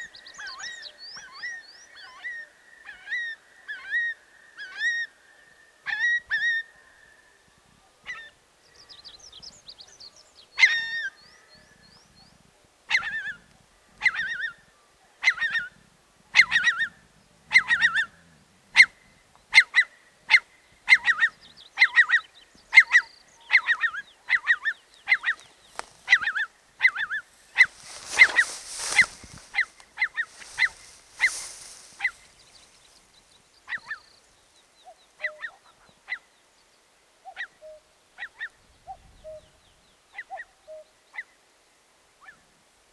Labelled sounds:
Far Eastern Curlew (Numenius madagascariensis)